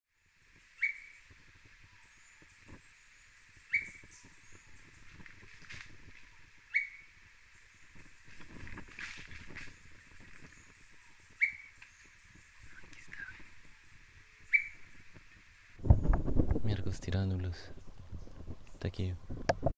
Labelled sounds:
Brown-crested Flycatcher (Myiarchus tyrannulus)
- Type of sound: call
- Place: Taquillo, La Libertad, El Salvador
- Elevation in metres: 50
- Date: 2015-12-05 10:00